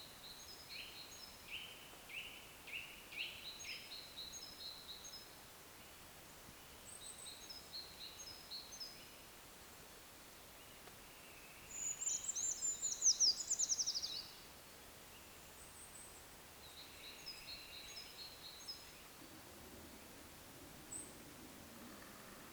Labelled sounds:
Eurasian Treecreeper (Certhia familiaris)